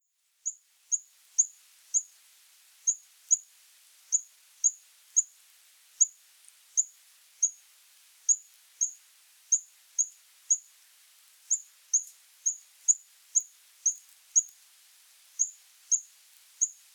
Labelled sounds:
Ashy-throated Warbler (Phylloscopus maculipennis)
- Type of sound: call
- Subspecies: maculipennis
- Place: between Ulleri and Ghorepani, western region, Nepal
- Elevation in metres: 2195
- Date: 1987-01-04 11:30